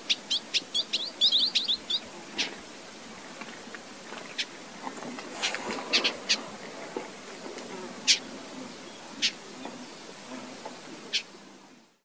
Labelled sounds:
Village Indigobird (Vidua chalybeata)
- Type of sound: song